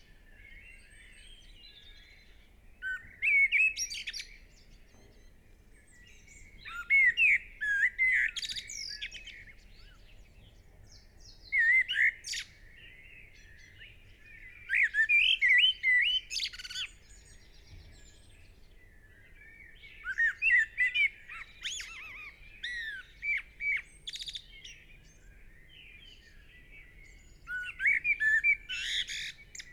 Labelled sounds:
Common Blackbird (Turdus merula)
- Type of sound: song